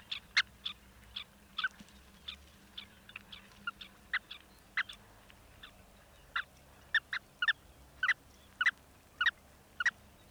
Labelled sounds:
Red Phalarope (Phalaropus fulicarius)
- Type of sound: call